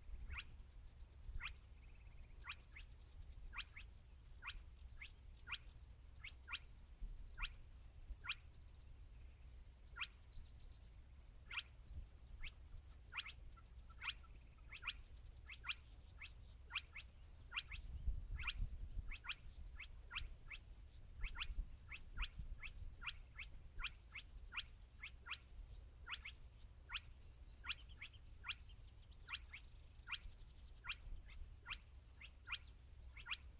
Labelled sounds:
Spotted Crake (Porzana porzana)
- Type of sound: song